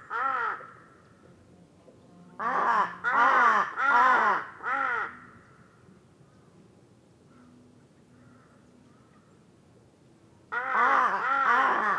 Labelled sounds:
Large-billed Crow (Corvus macrorhynchos)
- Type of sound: call